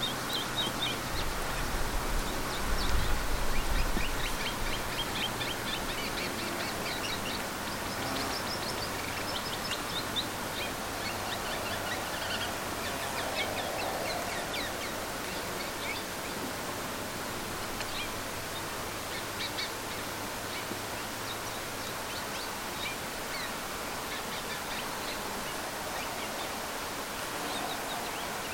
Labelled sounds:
Hawaii Amakihi (Chlorodrepanis virens)
- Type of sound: subsong